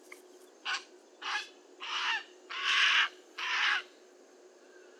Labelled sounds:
Grey Heron (Ardea cinerea)
- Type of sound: alarm call, flight call
- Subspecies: jouyi
- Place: Mai Po Nature Reserve, New Territories, Hong Kong, China
- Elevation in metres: 5
- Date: 2019-11-18 18:00
- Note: Bird flushed. 8dB NR, 24dB HP 300Hz